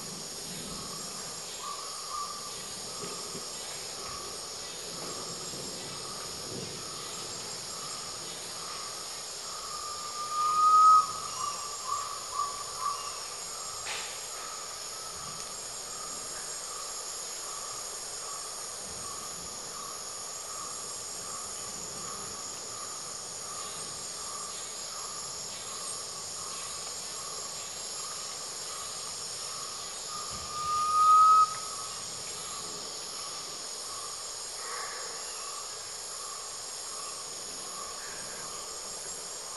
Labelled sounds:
Garnet Pitta (Erythropitta granatina)
- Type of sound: Song